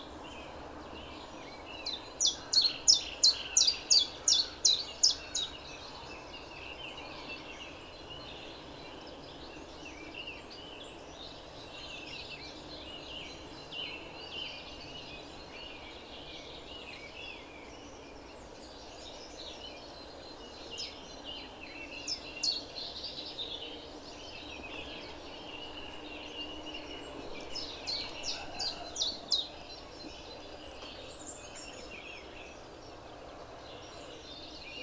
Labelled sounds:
Common Chiffchaff (Phylloscopus collybita)
- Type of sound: song
- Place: Mauges-sur-Loire, Maine-et-Loire, Pays de la Loire, France
- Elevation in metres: 60
- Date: 2019-02-18 10:00